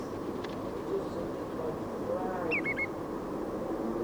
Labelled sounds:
Common Redshank (Tringa totanus)
- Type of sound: nocturnal flight call
- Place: Great Britain (near Ulverston), Cumbria, England, United Kingdom
- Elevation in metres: 20
- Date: 2022-08-10 22:28